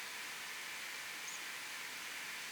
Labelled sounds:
European Rock Pipit (Anthus petrosus)
- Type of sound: nocturnal flight call
- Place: Skanörs södra stadspark, Vellinge Municipality, Skåne län, Sweden
- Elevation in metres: 0
- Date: 2021-09-09 01:38